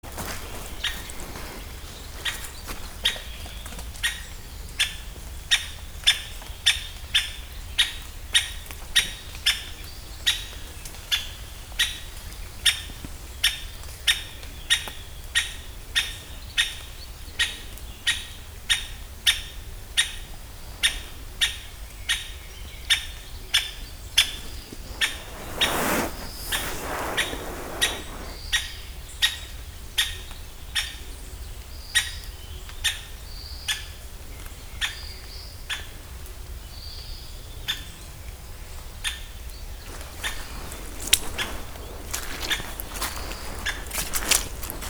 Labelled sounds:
White-backed Woodpecker (Dendrocopos leucotos)
- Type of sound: call
- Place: Gornyy Khutor, Chernigovskiy rayon, Primorskiy kray, Russian Federation
- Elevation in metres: 180
- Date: 2015-05-18 17:30